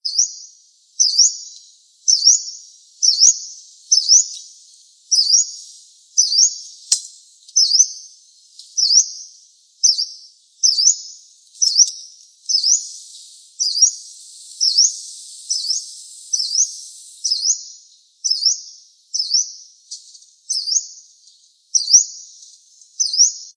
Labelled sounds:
Yellow-browed Warbler (Phylloscopus inornatus)
- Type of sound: call
- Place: Versailles, Yvelines, Île-de-France, France
- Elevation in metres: 110
- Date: 2013-10-26 09:00